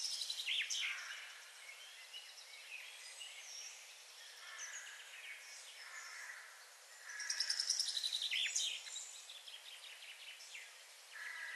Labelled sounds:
Greater Spotted Eagle (Clanga clanga)
- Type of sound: call